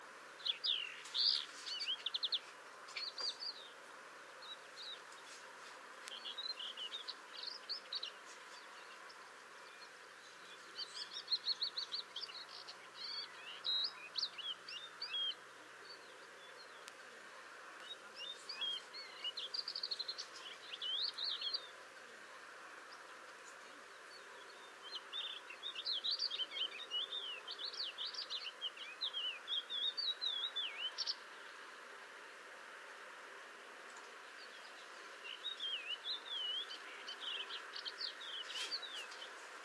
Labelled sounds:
Thekla's Lark (Galerida theklae)
- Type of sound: song
- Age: adult
- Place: Dunes de Pinet, Santa Pola, Alicante, Comunidad Valenciana, Spain
- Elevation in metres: 5
- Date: 2018-10-01 09:30
- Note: Zoom H5 and Telinga Pro-X stereomic in pine shrubbery in the sand dunes of Pinet/Santa Pola. Thanks to Cristian Jensen Marcet for solving this mystery!